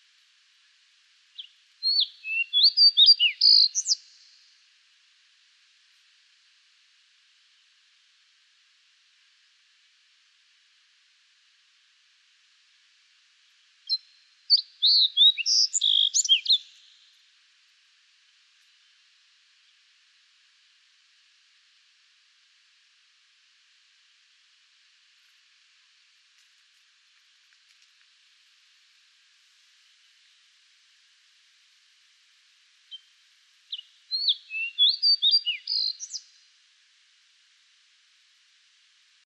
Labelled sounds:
Slate-colored Fox Sparrow (Passerella schistacea)
- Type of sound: song